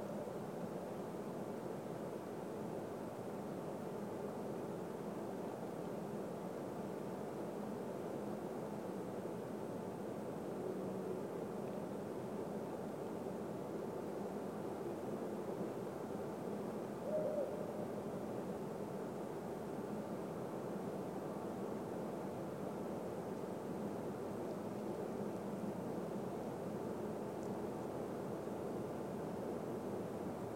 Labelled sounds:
Himalayan Owl (Strix nivicolum)
- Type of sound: song